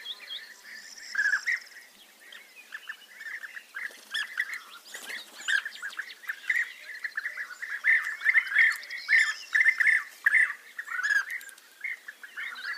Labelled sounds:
European Bee-eater (Merops apiaster)